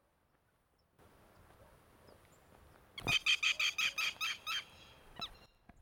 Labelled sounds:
Andean Lapwing (Vanellus resplendens)
- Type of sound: alarm call
- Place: Cuzco, Cuzco, Peru
- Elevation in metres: 3800
- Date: 2018-06-24 07:00
- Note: single bird on a stubble field flying off